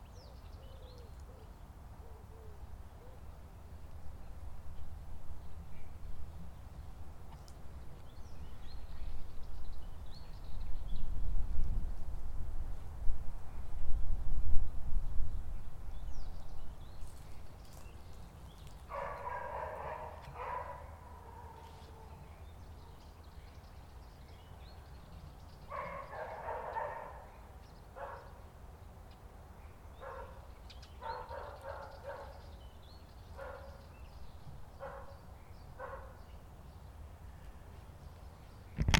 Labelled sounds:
Sardinian Warbler (Curruca melanocephala)
- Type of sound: song